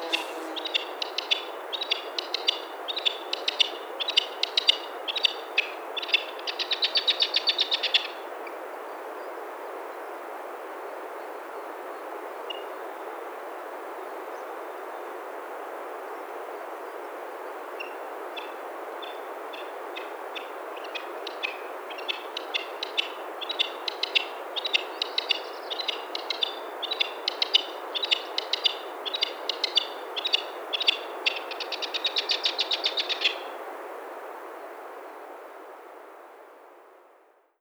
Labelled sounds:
Rock Partridge (Alectoris graeca)
- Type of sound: song